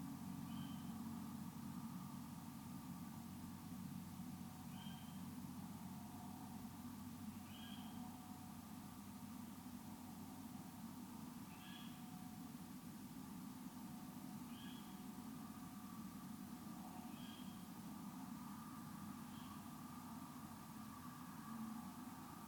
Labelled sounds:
Tawny Owl (Strix aluco)
- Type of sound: call